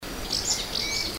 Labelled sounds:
Common House Martin (Delichon urbicum)
- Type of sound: call
- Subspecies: urbicum
- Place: Chateau de Camon, Camon, France
- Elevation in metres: 400
- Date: 2011-05-10
- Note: Several circling the farm next to the chateau